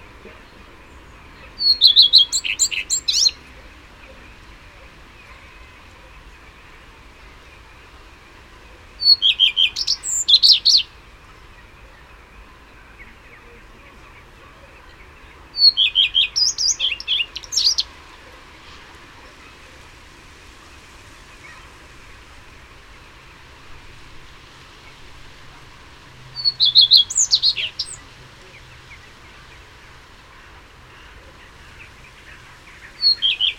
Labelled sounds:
Common Redstart (Phoenicurus phoenicurus)
- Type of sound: song